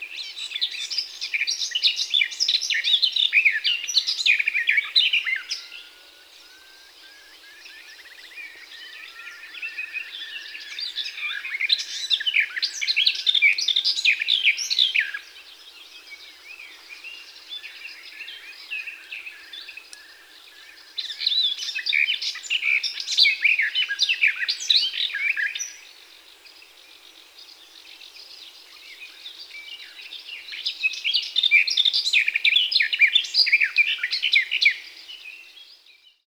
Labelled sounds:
Garden Warbler (Sylvia borin)
- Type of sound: song